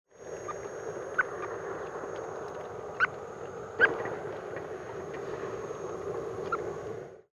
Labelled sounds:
Burchell's Courser (Cursorius rufus)